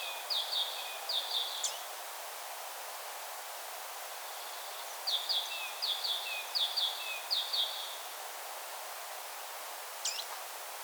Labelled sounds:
Great Tit (Parus major)
- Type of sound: song